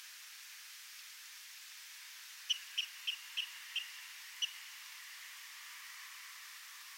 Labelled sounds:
Water Rail (Rallus aquaticus)
- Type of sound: nocturnal flight call
- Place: Nationalparkzentrum Wattenmeer (near Cuxhaven), Niedersachsen, Germany
- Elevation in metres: 10
- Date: 2024-03-20 00:00